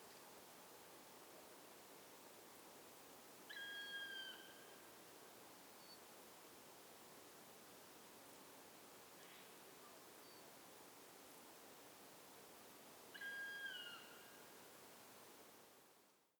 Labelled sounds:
Black Woodpecker (Dryocopus martius)
- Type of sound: call